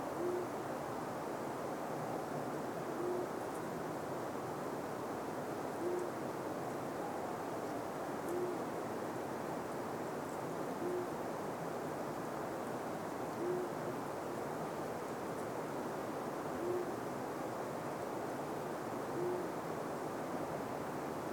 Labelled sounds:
Long-eared Owl (Asio otus)
- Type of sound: song